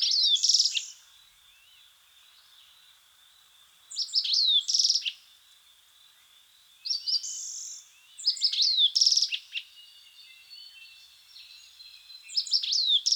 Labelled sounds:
Yellow-eyed Junco (Junco phaeonotus)